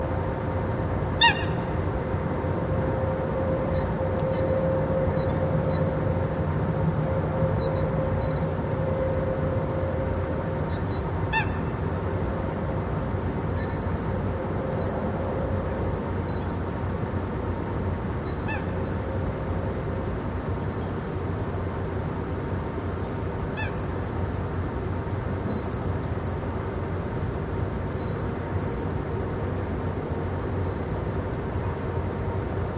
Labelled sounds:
Eurasian Coot (Fulica atra)
- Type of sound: nocturnal flight call
- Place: Driel, Overbetuwe, Gelderland, Netherlands
- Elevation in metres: 10
- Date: 2020-04-03 02:00